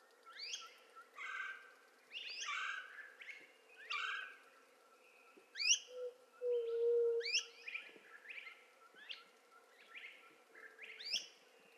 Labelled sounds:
White-tipped Dove (Leptotila verreauxi)
- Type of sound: song